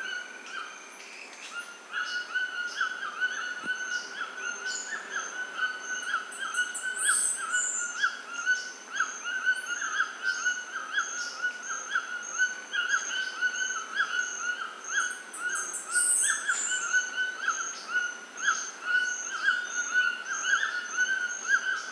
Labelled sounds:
Pectoral Sparrow (Arremon taciturnus)
- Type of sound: song